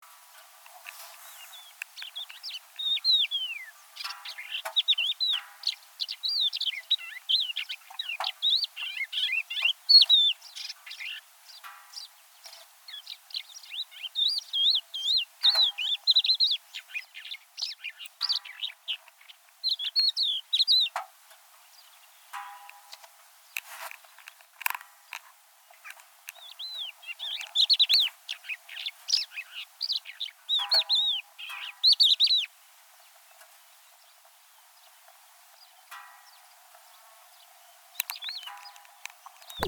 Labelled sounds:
Crested Lark (Galerida cristata)
- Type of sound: song
- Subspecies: magna
- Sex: male
- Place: Forish District, Jizzakh Province, Uzbekistan
- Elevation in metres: 550
- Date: 2014-05-07 09:30